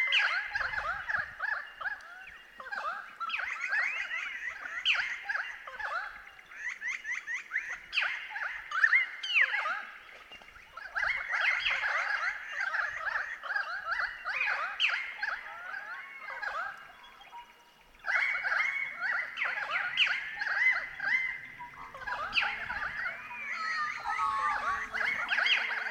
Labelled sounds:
Pied Currawong (Strepera graculina)